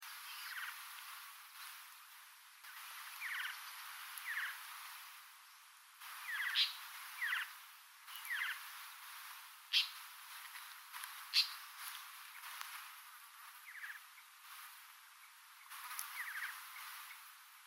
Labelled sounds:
Great Antshrike (Taraba major)
- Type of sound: call
- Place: Altos de Chipión, San Justo, Córdoba, Argentina
- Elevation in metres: 70
- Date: 2023-08-04 16:30